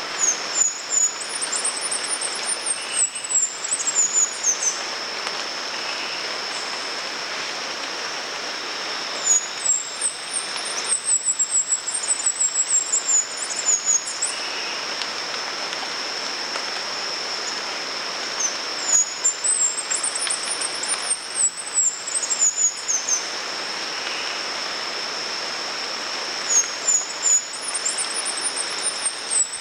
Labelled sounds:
Golden-eyed Flowerpiercer (Diglossa glauca)
- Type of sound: song